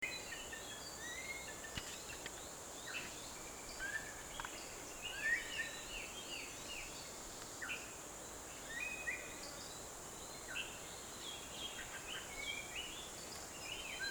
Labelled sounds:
Greater Racket-tailed Drongo (Dicrurus paradiseus)
- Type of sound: Mimicking Crested Hawk Eagle
- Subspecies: ceylonicus
- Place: Nilgala, Uva Province, Sri Lanka
- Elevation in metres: 170
- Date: 2013-10-19 12:30
- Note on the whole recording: Habitat : Riverine Forest